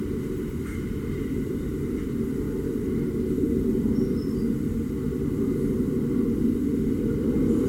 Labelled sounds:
Common Sandpiper (Actitis hypoleucos)
- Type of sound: flight call, nocturnal flight call
- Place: Barcelona, Barcelona, Catalunya, Spain
- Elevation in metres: 80
- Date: 2022-09-12 23:00